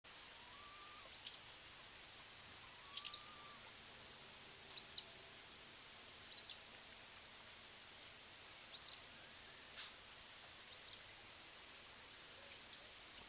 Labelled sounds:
Western Yellow Wagtail (Motacilla flava)
- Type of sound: flight call
- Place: brazo del este, sevilla, andalucía, Spain
- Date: 2016-08-13